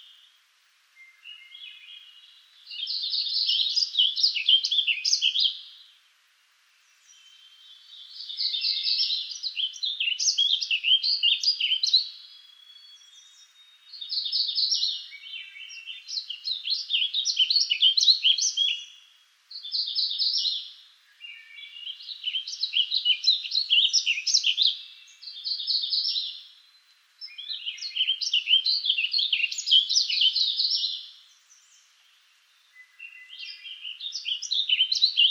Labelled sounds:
Warbling Vireo (Vireo gilvus)
- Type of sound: song